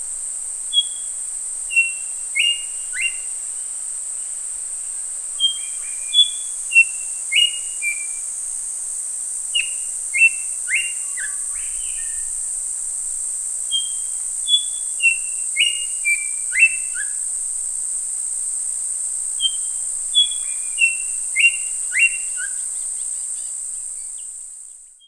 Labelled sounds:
Grey Whistler (Pachycephala simplex)
- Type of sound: song